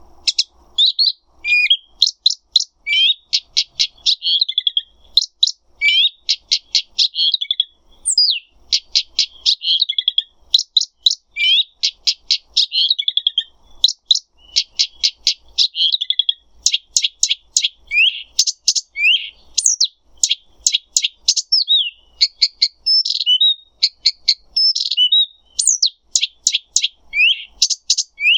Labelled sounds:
Blyth's Reed Warbler (Acrocephalus dumetorum)
- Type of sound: song
- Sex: male
- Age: adult
- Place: Alvastra pålbyggnad, Sweden
- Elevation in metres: 100
- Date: 2023-06-05 23:57